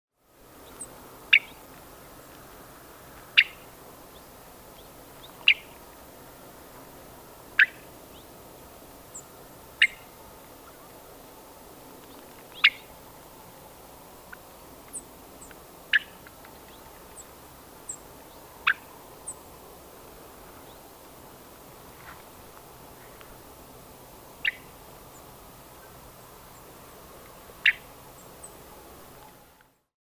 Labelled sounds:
Western Meadowlark (Sturnella neglecta)
- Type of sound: call
- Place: Dell City and surrounding agriculture area, Hudspeth County, Texas, United States
- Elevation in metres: 1100
- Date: 2017-12-22 08:57